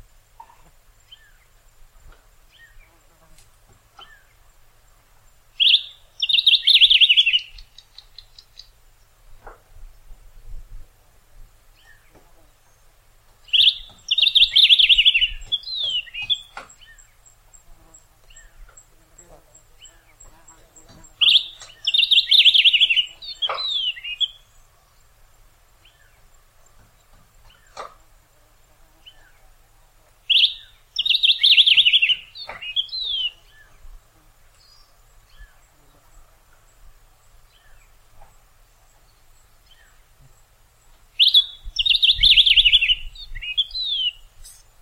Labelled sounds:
Sombre Greenbul (Andropadus importunus)
- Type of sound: call